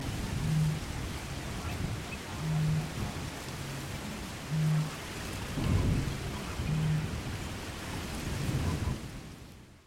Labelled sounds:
Eurasian Bittern (Botaurus stellaris)
- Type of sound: song
- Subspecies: stellaris
- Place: Réserve naturelle des Marais du Vigueiras, Camargue, France
- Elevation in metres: 0
- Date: 2019-04-13 07:30
- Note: On a Mistral day